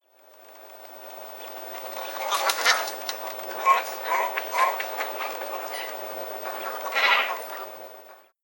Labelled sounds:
Great Cormorant (Phalacrocorax carbo)
- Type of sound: call
- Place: Laghetto del Frassino, Verona, Veneto, Italy
- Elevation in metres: 70
- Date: 2009-09-19 16:30